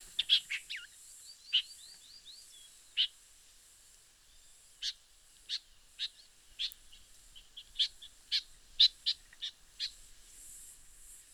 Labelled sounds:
Veracruz Wren (Campylorhynchus rufinucha)
- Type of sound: call
- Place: Cansaburro Actopan, Veracruz, Mexico
- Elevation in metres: 30
- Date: 2019-07-27 12:30